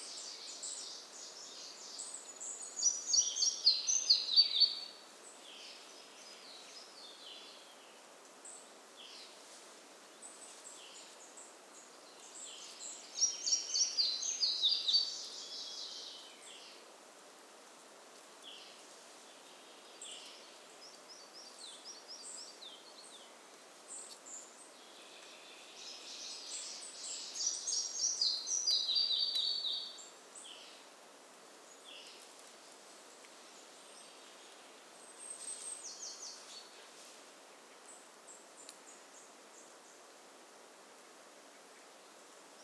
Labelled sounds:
Red-breasted Flycatcher (Ficedula parva)
- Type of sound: song